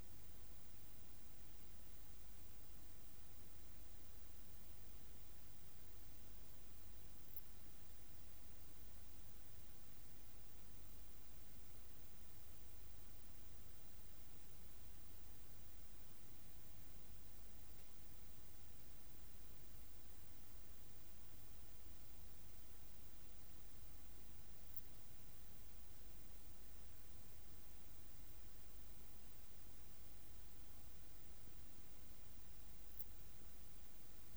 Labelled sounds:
Noble Bright Bush-cricket (Poecilimon nobilis)
- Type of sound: calling song
- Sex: male
- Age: adult
- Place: Lakonia, Mistras, Greece
- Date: 1983-05-03
- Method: studio recording
- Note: Filename: pono8317_125.wav; light: position-detection lamp; tape no.: R83-2; oder CH1191-94; Temperatur 20-22,5 Grad; haeufig Doppel- und Mehrfachsilben